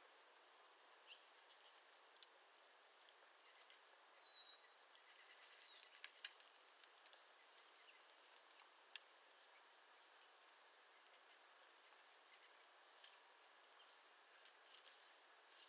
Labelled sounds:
Eared Quetzal (Euptilotis neoxenus)